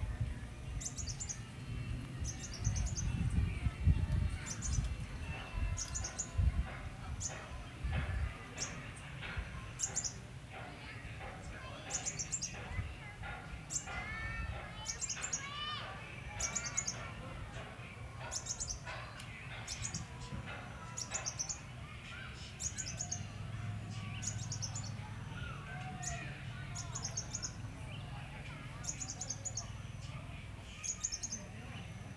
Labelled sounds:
Crimson Sunbird (Aethopyga siparaja)